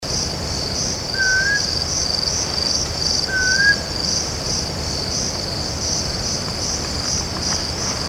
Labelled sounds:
Pacific Koel (Eudynamys orientalis)
- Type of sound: song
- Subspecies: cyanocephalus
- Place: 2 km N Gizo, Ghizo, Western Province, Solomon Islands
- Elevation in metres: 43
- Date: 2006-12-18 19:10
- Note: Not seen. Tape ref. A 580